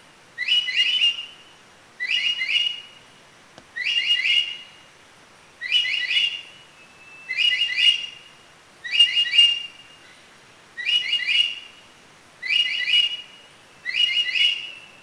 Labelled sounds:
Yellow-bibbed Lory (Lorius chlorocercus)
- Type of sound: call